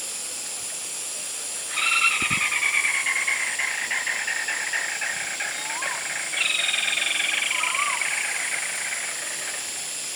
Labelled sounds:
Ruddy-breasted Crake (Zapornia fusca)
- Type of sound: call
- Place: Tambon Song Phi Nong, Amphoe Kaeng Krachan, Chang Wat Phetchaburi, Thailand
- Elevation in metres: 110
- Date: 2014-03-15 18:00
- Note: Two birds in reeds at edge of lake at the resort